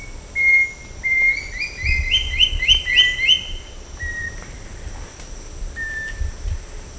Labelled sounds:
Grey-bellied Hawk (Accipiter poliogaster)
- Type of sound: call
- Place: Noel Kempff Mercado National Park, Lago Caiman, Bolivia
- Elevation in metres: 180
- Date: 2002-12-12 07:55
- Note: Perch height 25 m. Distance to mike: 50 m. single call given by female as she took off from nest flying towards male who was perched 50 away; nest was 30 m in an emergent tree. Habitat: Evergreen lowland forest, . Ref: NKM15B366